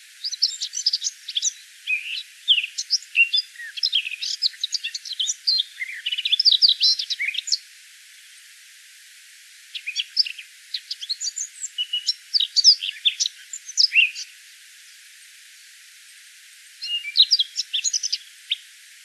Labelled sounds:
Eurasian Blackcap (Sylvia atricapilla)
- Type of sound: subsong